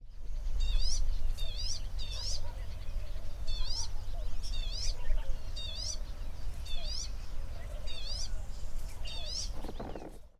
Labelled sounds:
Nile Valley Sunbird (Hedydipna metallica)
- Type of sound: call
- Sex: male
- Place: Sabya Farms - Zizyphus Orchards, Saudi Arabia
- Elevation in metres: 40
- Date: 2022-04-02 09:30
- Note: Wheezy calls of male displaying to female; from Zizyphus trees in farmland; female flew and male then followed